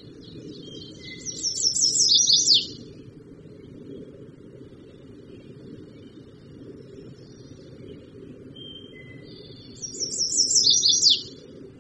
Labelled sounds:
Chestnut-sided Warbler (Setophaga pensylvanica)
- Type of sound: song